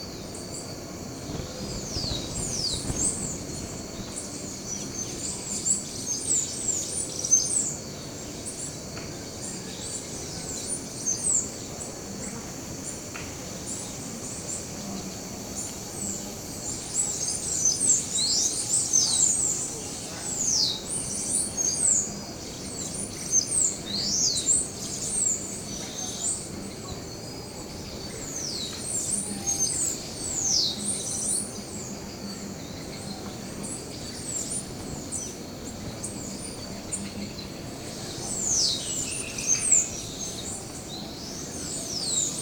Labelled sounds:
Bananaquit (Coereba flaveola)
- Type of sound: song